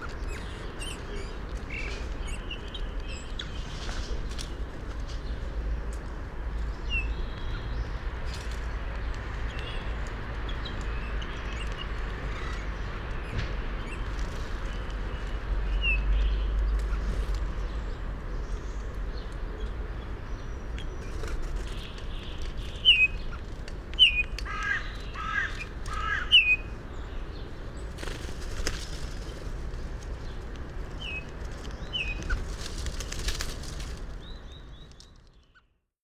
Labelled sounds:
Eurasian Bullfinch (Pyrrhula pyrrhula)